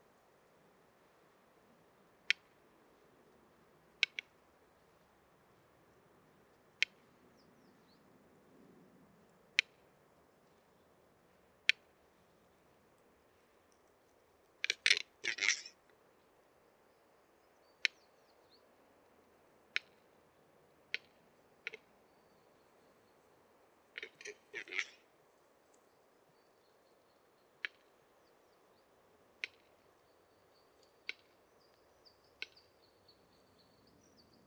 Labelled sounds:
Western Capercaillie (Tetrao urogallus)
- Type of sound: song